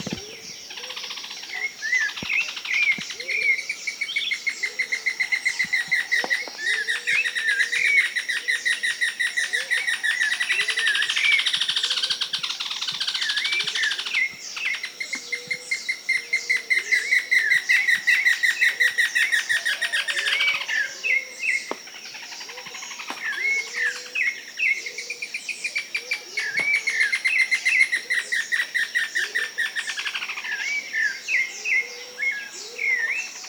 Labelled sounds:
Straight-billed Woodcreeper (Dendroplex picus)
- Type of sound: song
- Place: Mana Dulce, Cundinamarca, Colombia
- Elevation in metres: 380
- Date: 2020-04-14 05:30